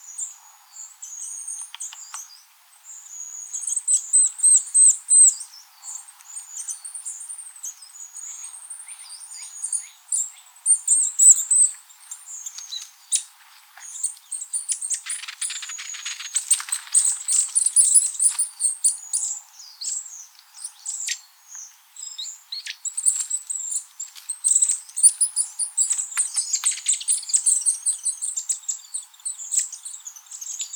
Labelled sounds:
Eurasian Nuthatch (Sitta europaea)